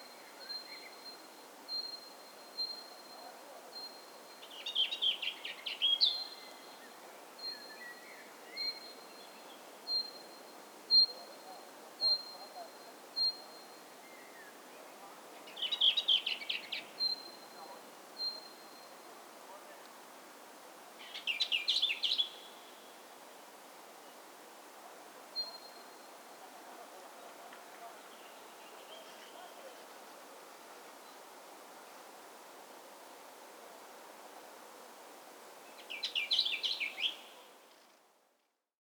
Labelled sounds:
Hume's Whitethroat (Curruca althaea)
- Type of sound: song